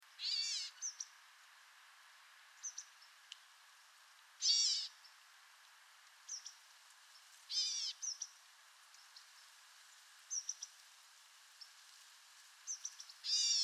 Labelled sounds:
Black-capped Gnatcatcher (Polioptila nigriceps)
- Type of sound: call
- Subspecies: restricta
- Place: Leslie Canyon National Wildlife Refuge, Cochise County, Arizona, United States
- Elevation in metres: 1400
- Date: 2020-08-22 18:01
- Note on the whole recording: interval shortened at 0:30 from seven minutes later